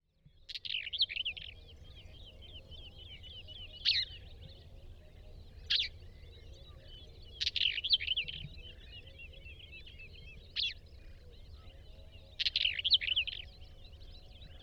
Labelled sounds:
Western Black-eared Wheatear (Oenanthe hispanica)
- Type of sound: call, song
- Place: Páramos del Duratón (near Burgomillodo), Segovia, Castilla y León, Spain
- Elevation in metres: 1000
- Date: 2022-05-06 08:00